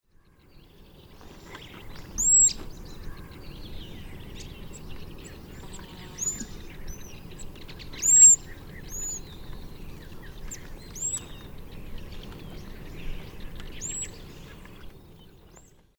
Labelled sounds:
Ecuadorian Piculet (Picumnus sclateri)
- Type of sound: call
- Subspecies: parvistriatus
- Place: Guayas: "Ecuasal", near Salinas, Santa Elena Peninsula, Ecuador
- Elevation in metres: 10